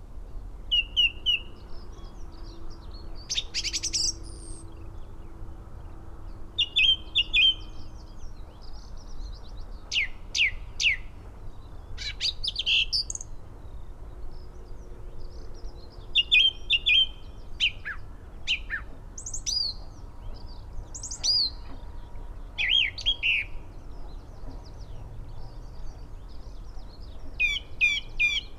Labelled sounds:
Song Thrush (Turdus philomelos)
- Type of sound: song